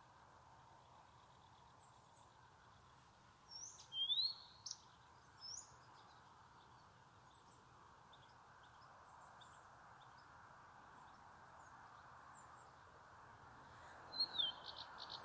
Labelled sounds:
Blyth's Reed Warbler (Acrocephalus dumetorum)
- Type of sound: song